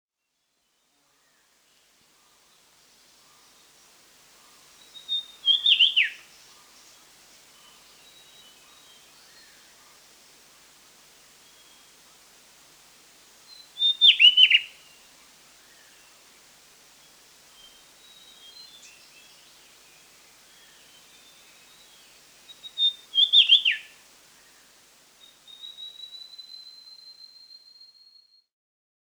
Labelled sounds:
Grey-bellied Tesia (Tesia cyaniventer)
- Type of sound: song
- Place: Mount Lang Bian, Vietnam
- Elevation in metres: 2000